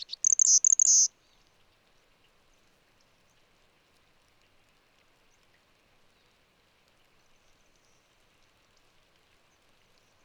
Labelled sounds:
West Himalayan Bush Warbler (Locustella kashmirensis)
- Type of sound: song